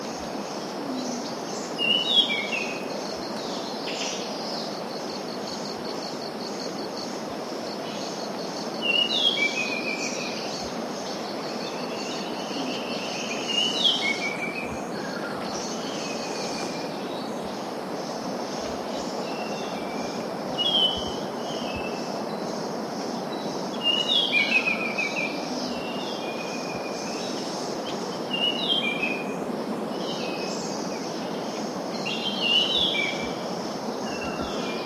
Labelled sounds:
Orange-sided Thrush (Geokichla peronii)
- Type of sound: song
- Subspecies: audacis
- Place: East Timor Namulutu River, Lore, Lautem, East Timor
- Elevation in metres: 20
- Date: 2005-06-04 09:50